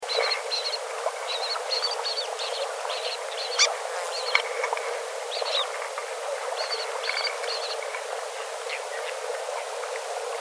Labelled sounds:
Little Tern (Sternula albifrons)
- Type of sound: begging call, flight call
- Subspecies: sinensis
- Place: Inner Mongolia, nr Tumuji Town, China
- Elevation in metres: 130
- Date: 2012-07-09 05:15